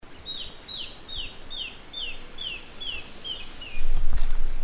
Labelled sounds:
Pale-tipped Inezia (Inezia caudata)
- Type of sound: song
- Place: La Pedregoza, Puerto Carreño, Vichada, Colombia
- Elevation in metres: 60
- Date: 2013-01-05 09:00